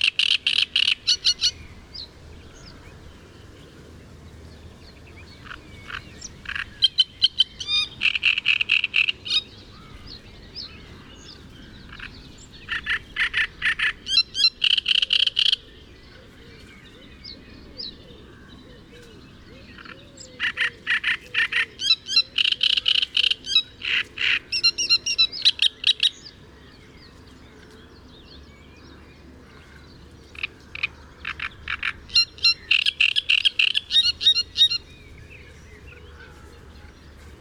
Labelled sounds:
Great Reed Warbler (Acrocephalus arundinaceus)
- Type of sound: song